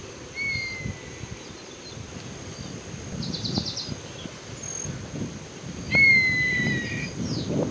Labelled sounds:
Savanna Hawk (Buteogallus meridionalis)
- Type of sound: call
- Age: adult
- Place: Piscicultura - Goiânia, Goiânia, Goiás, Brazil
- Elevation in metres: 700
- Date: 2023-01-25 17:01
- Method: in the hand